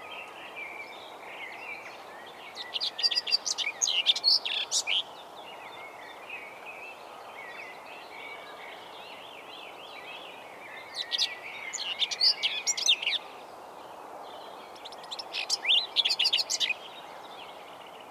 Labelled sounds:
Common Whitethroat (Curruca communis)